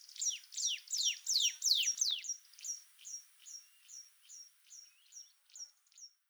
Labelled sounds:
Red-winged Prinia (Prinia erythroptera)
- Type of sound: song
- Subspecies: erythroptera
- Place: Dindefelo-Segou, Kédougou, Senegal
- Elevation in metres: 160
- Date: 2018-02-26 17:45